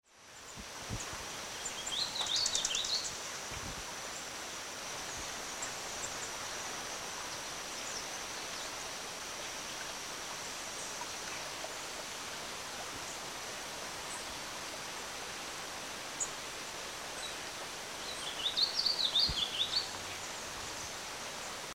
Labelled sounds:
Brown-capped Vireo (Vireo leucophrys)
- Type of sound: song
- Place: Cotopaxi (Caripero Project area), Ecuador
- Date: 1998-03-29